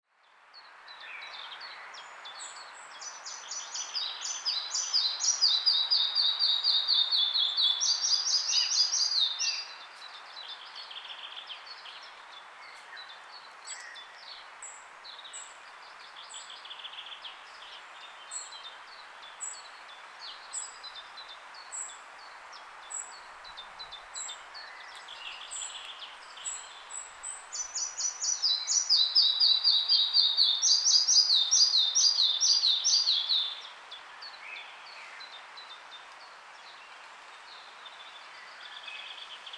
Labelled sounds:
Red-breasted Flycatcher (Ficedula parva)
- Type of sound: song, subadult male
- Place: Gmina Iłowo-Osada (near Iłowo-Osada), Działdowo County, Warmińsko-mazurskie, Poland
- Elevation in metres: 150
- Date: 2014-05-23 10:30